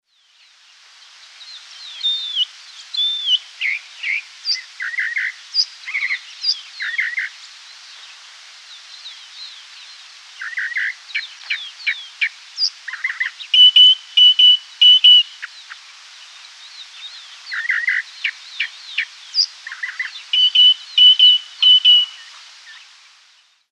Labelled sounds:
Patagonian Mockingbird (Mimus patagonicus)
- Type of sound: song
- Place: Puerto Madryn, Chubut, Argentina
- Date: 2003-11-29